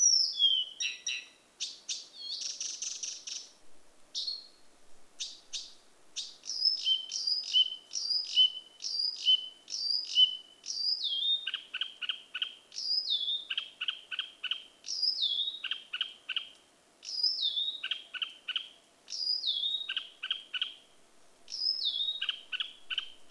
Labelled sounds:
Blyth's Reed Warbler (Acrocephalus dumetorum)